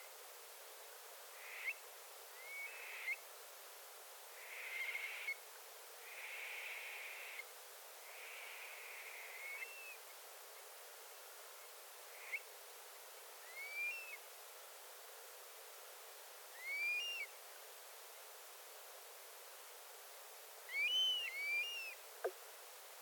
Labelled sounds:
Eurasian Stone-curlew (Burhinus oedicnemus)